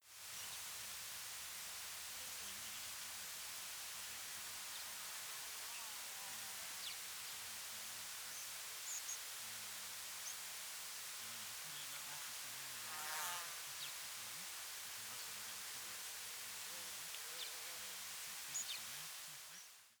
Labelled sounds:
Tawny Pipit (Anthus campestris)
- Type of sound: flight call
- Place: Trizac, Cantal, Auvergne-Rhône-Alpes, France
- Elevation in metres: 1300
- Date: 2017-08-28 11:30
- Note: Active migration. High-pass filtered (1000Hz, 12dB)